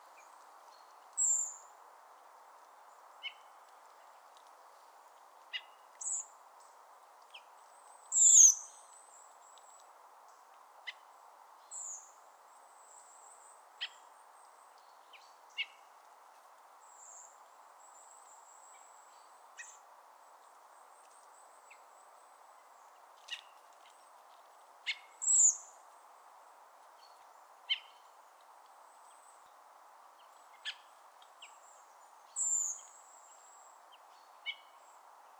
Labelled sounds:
Redwing (Turdus iliacus)
- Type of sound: call
- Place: Stora Tuvan, Umeå, Västerbottens län, Sweden
- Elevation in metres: 0
- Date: 2018-09-05 07:00